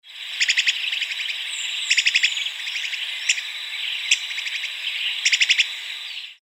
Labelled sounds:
Spix's Spinetail (Synallaxis spixi)
- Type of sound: song
- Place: San Rafael, Itapua, Paraguay
- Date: 2001-10-21